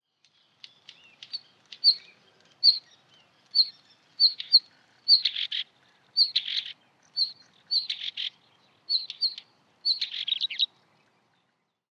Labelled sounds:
Northern Wheatear (Oenanthe oenanthe)
- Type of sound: song
- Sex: male
- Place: Lillskärsudden, Västerbottens län, Sweden
- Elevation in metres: 0
- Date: 2023-05-24 08:00